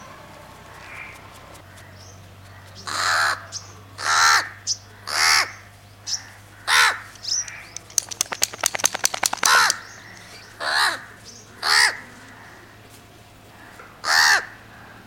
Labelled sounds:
House Crow (Corvus splendens)
- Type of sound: call
- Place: Rann Riders, India
- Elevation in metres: 30
- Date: 2012-02-24 13:30
- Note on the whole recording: One bird trying to steal plastic bottle from the lawn, between sleeping dogs. At Rann Riders Resort